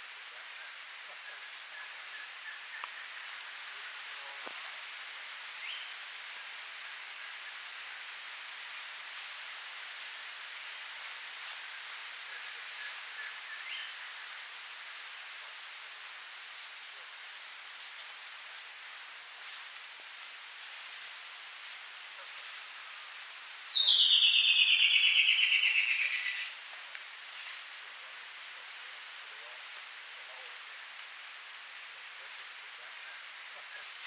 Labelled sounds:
White-bellied Antbird (Myrmeciza longipes)
- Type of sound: song